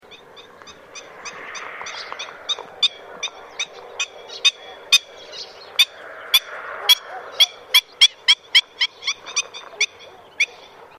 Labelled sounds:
Black-winged Stilt (Himantopus himantopus)
- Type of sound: flight call
- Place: Sèquia_Delta de l'Ebre, Catalunya, Spain
- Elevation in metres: 20
- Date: 2012-04-01 7:44
- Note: group of birds in flight